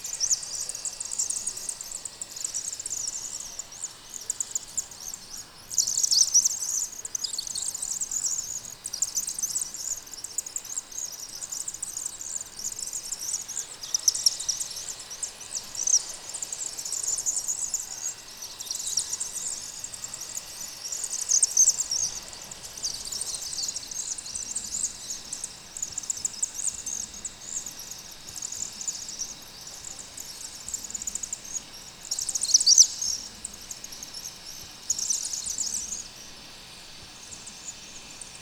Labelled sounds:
Vaux's Swift (Chaetura vauxi)
- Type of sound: call